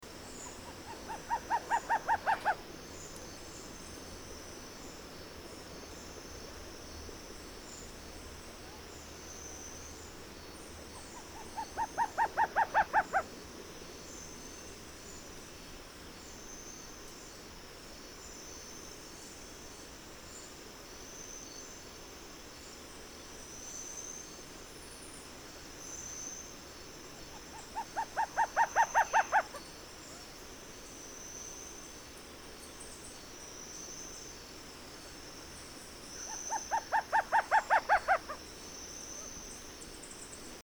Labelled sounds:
Lattice-tailed Trogon (Trogon clathratus)
- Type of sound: song
- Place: Quebrada Gonzalez, Braulio Carrillo NP, Limon, Costa Rica
- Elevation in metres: 450
- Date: 2011-02-10 10:00
- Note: quiet song given from a male bird in response to playback